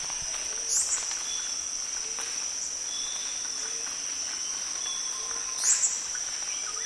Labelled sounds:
Crimson-breasted Flowerpecker (Prionochilus percussus)
- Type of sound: call
- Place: Tabin Wildlife Preserve, Lahad Datu, Sabah, Malaysia
- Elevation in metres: 280
- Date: 2013-08-24 07:00